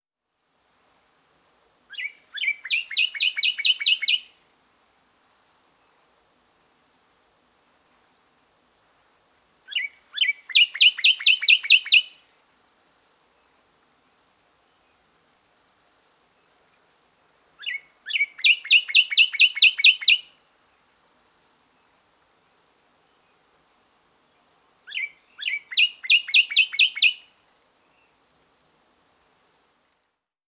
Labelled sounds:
Northern Cardinal (Cardinalis cardinalis)
- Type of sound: song
- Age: adult
- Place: Madera Canyon area, AZ, United States
- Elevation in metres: 1500
- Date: 2022-05-05 05:28